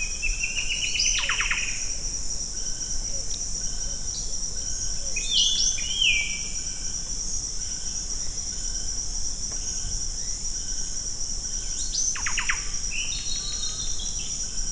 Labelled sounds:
Lawrence's Thrush (Turdus lawrencii)
- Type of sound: song